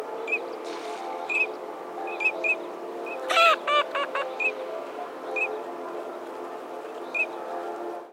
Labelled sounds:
Eurasian Teal (Anas crecca)
- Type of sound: call
- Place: Bad Dürkheim (near Bockenheim an der Weinstraße), Rheinland-Pfalz, Germany
- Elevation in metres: 130
- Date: 2020-03-08 10:30